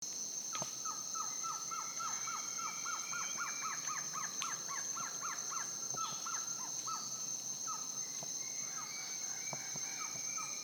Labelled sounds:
Green-backed Trogon (Trogon viridis)
- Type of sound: flight call, song
- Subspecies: viridis
- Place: Porto Seguro, Bahia, Brazil
- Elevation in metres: 80
- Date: 2013-10-20 07:00
- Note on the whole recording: FCF01092 - Fonoteca Casa da Floresta